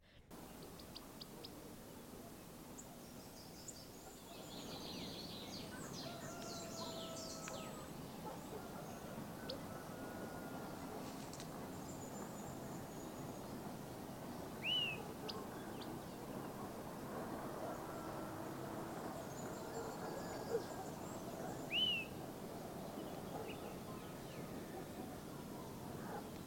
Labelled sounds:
Smoke-colored Pewee (Contopus fumigatus)
- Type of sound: song
- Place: Cundinamarca, Tabio, Finca Agua Caliente, 1Km al oeste de Tabio, Colombia
- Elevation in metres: 2600
- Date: 1993-12-30